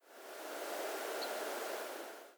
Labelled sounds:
Ortolan Bunting (Emberiza hortulana)
- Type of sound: call, flight call
- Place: Tychy Hetmańska (near Tychy), Tychy, śląskie, Poland
- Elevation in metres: 260
- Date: 2019-09-20 02:43